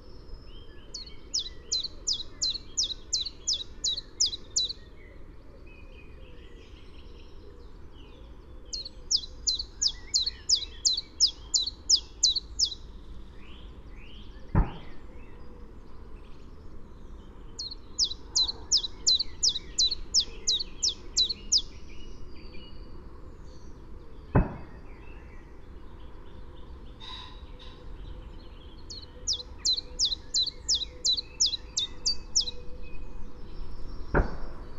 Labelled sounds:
Common Chiffchaff (Phylloscopus collybita)
- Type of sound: song